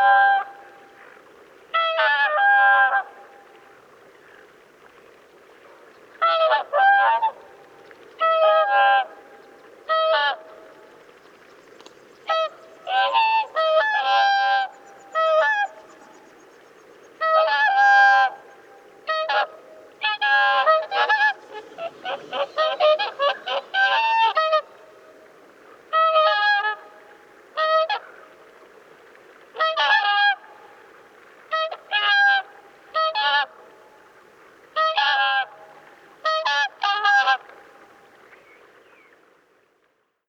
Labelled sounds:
Whooper Swan (Cygnus cygnus)
- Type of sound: call